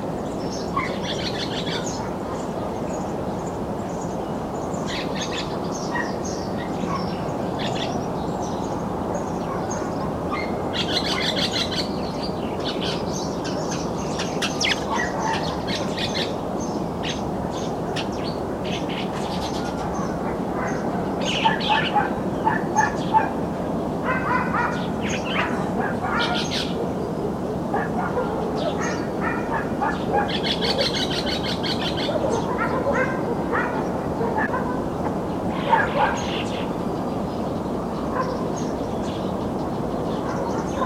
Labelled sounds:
Daurian Starling (Agropsar sturninus)